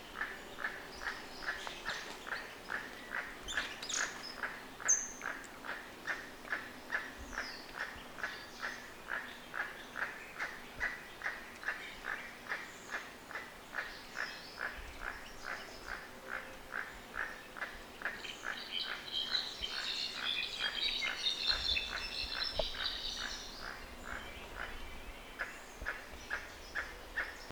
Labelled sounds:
Emerald Toucanet (Aulacorhynchus prasinus)
- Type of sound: call